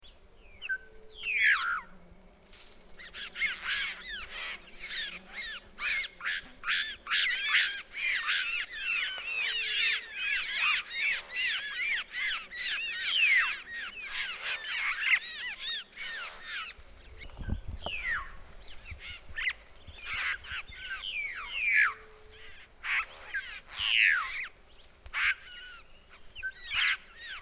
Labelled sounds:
Red-rumped Cacique (Cacicus haemorrhous)
- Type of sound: song
- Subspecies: affinis
- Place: Forestal Belga (Cruce Caballero), San Pedro, Misiones, Argentina
- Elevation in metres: 420
- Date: 2019-10-17 10:00
- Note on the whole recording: BLL532-03 "AVES ARGENTINAS/AOP Inventario Fauna"